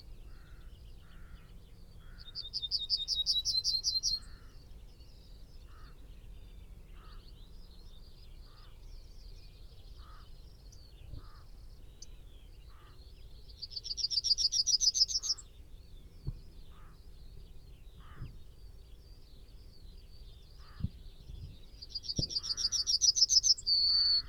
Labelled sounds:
Yellowhammer (Emberiza citrinella)
- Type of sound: song